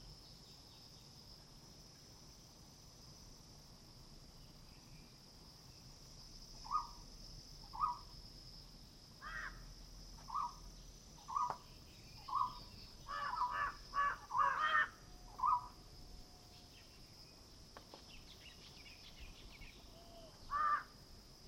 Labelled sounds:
Golden-throated Barbet (Psilopogon franklinii)
- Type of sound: call